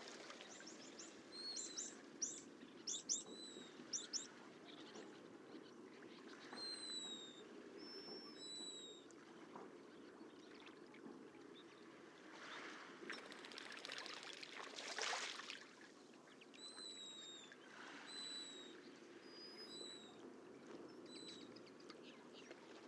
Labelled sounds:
Black Guillemot (Cepphus grylle)